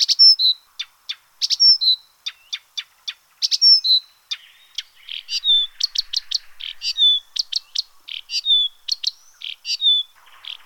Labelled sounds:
Blyth's Reed Warbler (Acrocephalus dumetorum)